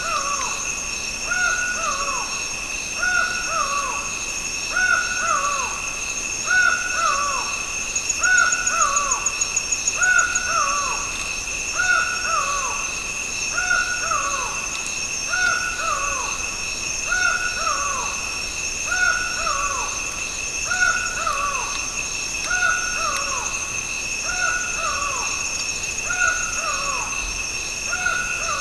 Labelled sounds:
Laughing Falcon (Herpetotheres cachinnans)
- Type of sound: song